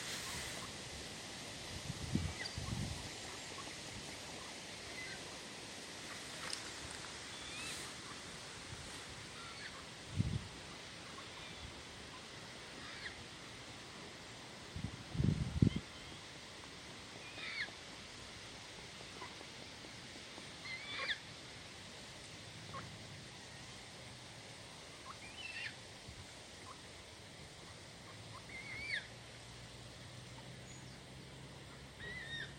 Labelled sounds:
Eurasian Coot (Fulica atra)